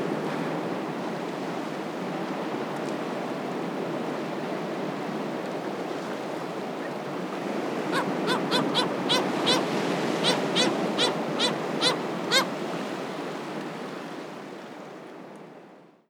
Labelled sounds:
Heermann's Gull (Larus heermanni)
- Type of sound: call